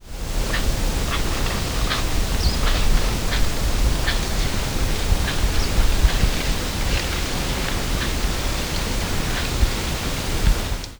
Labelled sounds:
Mountain Bamboo Partridge (Bambusicola fytchii)
- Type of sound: call
- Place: Doi Ang Khang, Chiang Mai, Thailand
- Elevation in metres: 1600
- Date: 1991-03-26
- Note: Some cackling calls